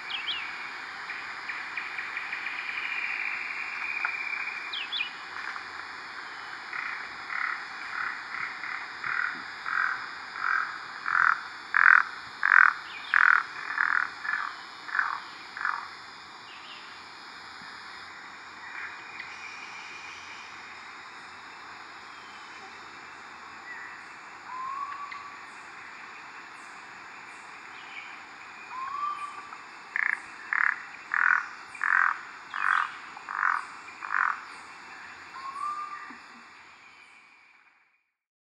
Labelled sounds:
Guianan Toucanet (Selenidera piperivora)